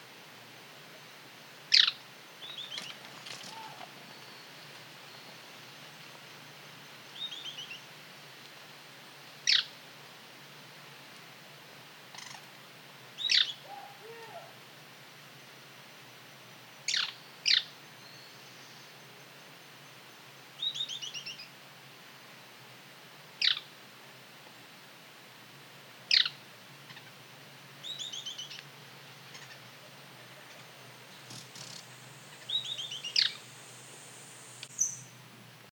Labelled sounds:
White-bearded Manakin (Manacus manacus)
- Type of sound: call